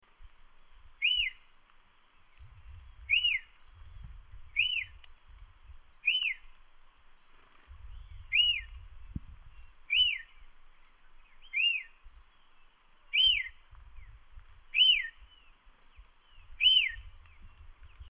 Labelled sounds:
Chilean Elaenia (Elaenia chilensis)
- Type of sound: call
- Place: Porto Seguro, Bahia, Brazil
- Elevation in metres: 80
- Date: 2012-05-12 06:30